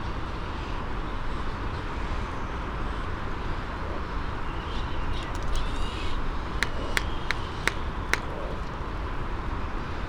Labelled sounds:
Bonin Petrel (Pterodroma hypoleuca)